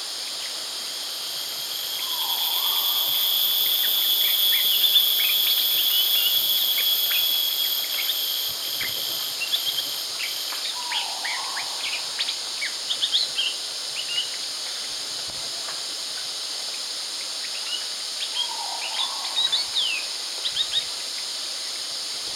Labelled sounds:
Grey-bellied Bulbul (Ixodia cyaniventris)
- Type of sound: song